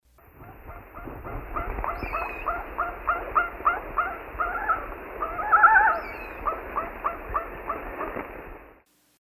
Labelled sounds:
Bearded Guan (Penelope barbata)
- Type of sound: call
- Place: Loja: Cerro Acanamá, Ecuador
- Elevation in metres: 3100
- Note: Moore et al. 2013: Bird Sounds of Ecuador DVD. 1-3 birds